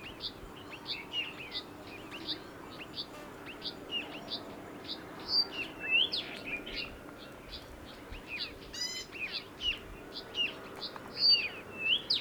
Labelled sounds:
Western Black-headed Batis (Batis erlangeri)